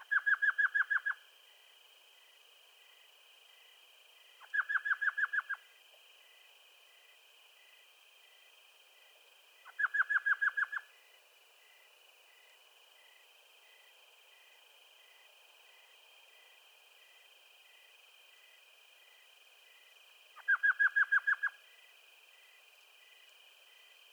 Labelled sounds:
Elf Owl (Micrathene whitneyi)
- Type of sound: song